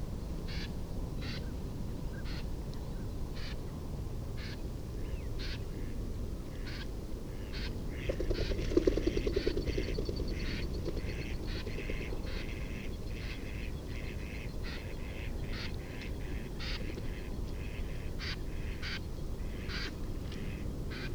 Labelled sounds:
Common Snipe (Gallinago gallinago)
- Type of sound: flight call